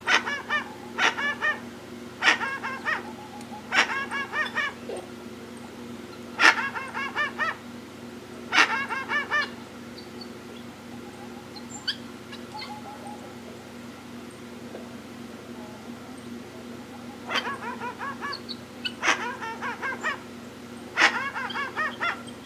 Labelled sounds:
Dusky-legged Guan (Penelope obscura)
- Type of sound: song
- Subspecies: bronzina
- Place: São José dos Campos, São Paulo, Brazil
- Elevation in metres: 1200
- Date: 2022-06-28 17:00